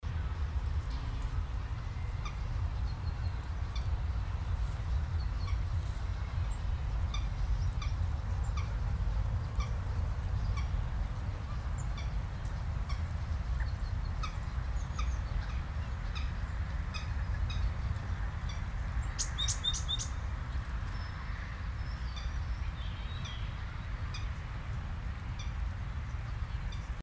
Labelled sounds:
Common Moorhen (Gallinula chloropus)
- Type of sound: call
- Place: Córdoba, Córdoba, Andalucía, Spain
- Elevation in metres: 100
- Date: 2017-12-30
- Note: Audio grabado en dormidero urbano, en el Río Guadalquivir, a su paso por la ciudad de Córdoba